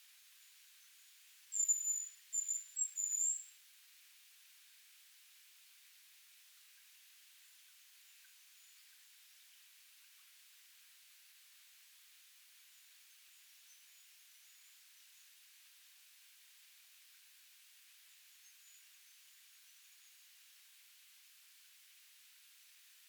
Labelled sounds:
Hazel Grouse (Tetrastes bonasia)
- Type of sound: song
- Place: near Muczne, Bieszczady County, Podkarpackie Voivodeship, Poland
- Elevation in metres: 650
- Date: 2020-03-17 7:10